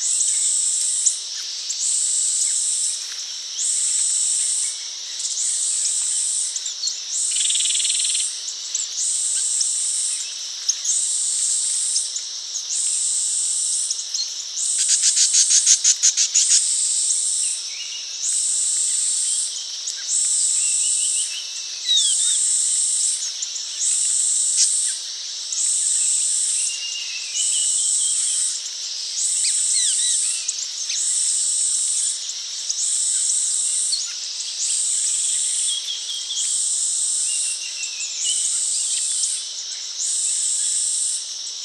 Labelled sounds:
Golden-breasted Fulvetta (Lioparus chrysotis)
- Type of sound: call
- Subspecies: chrysotis
- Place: Yongkala Highway at 2200m, Bhutan
- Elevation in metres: 2200
- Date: 2019-11-16 11:26
- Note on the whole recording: Mixed feeding flock